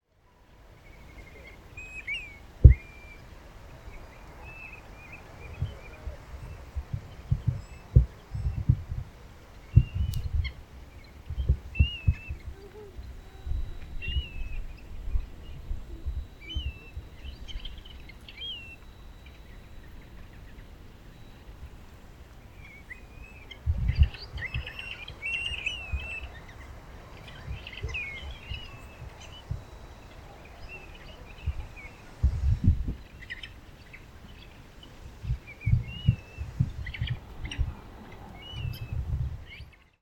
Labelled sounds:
Grey Plover (Pluvialis squatarola)
- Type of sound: call, flight call
- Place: Bay of Cádiz (near Poblado de Sancti Petri), Cádiz, Andalucía, Spain
- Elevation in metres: 10
- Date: 2024-01-14 10:00